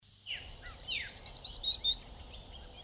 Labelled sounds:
Tropical Gnatcatcher (Polioptila plumbea)
- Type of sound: Call
- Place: Sabana Grande (aprox 20 km al W de la ciudad de Riohacha), Municipio Riohacha, La Guajira, Colombia
- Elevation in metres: 3
- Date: 2000-11-01